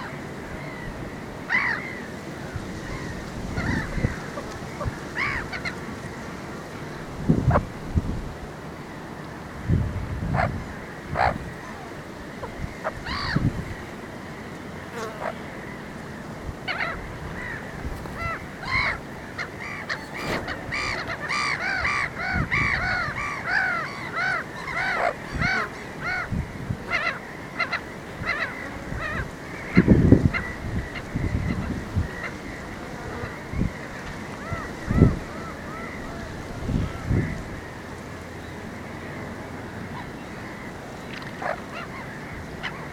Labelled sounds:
Black-headed Gull (Chroicocephalus ridibundus)
- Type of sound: call